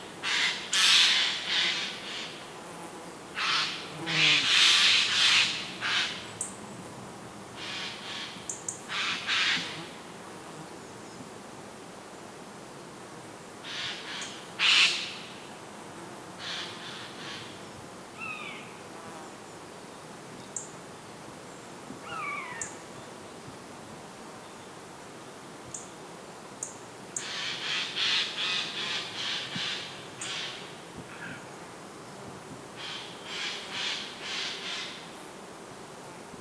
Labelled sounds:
Eurasian Jay (Garrulus glandarius)
- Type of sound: alarm call, call, imitation, mimicry/imitation
- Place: La Jacetania, Huesca, Aragón, Spain
- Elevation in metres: 1400
- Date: 2020-08-27 10:30